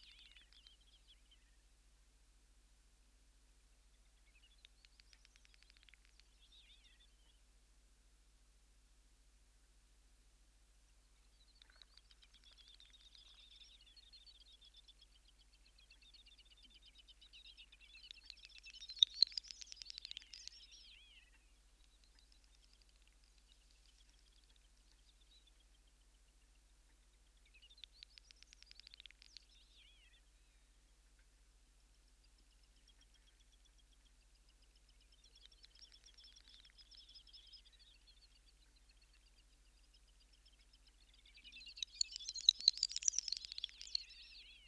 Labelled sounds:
Great Snipe (Gallinago media)